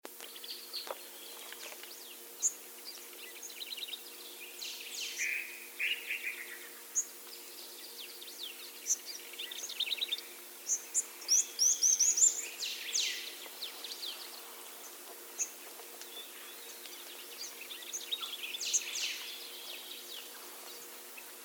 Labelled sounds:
Crowned Slaty Flycatcher (Griseotyrannus aurantioatrocristatus)
- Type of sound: call, song
- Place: Estancia Perforacion, Santa Cruz dept., Bolivia
- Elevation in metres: 480
- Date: 2001-09-27 07:00